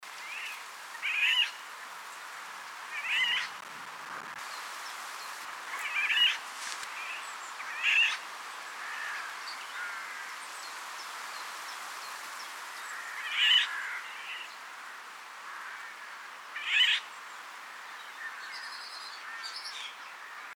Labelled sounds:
Eurasian Golden Oriole (Oriolus oriolus)
- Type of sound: call
- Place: Muckleburgh Hill, nr Weybourne Camp, Kelling, Norfolk, England, United Kingdom
- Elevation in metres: 80
- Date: 2022-05-21 09:49